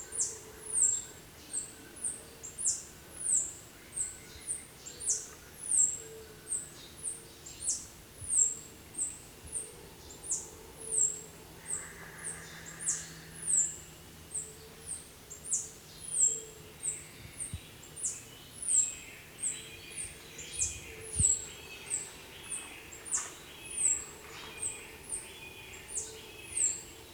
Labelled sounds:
Sierra Nevada Brushfinch (Arremon basilicus)
- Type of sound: song